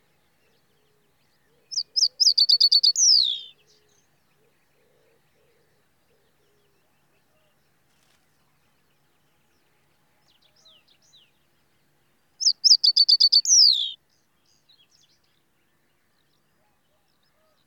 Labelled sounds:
Common Reed Bunting (Emberiza schoeniclus)
- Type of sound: song
- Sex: male
- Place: Asköviken, Västerås, Sweden
- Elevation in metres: 10
- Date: 2016-05-08 06:02
- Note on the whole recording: Song from a male in a bush close to the wetland. The same bird as XC317784, with a little different song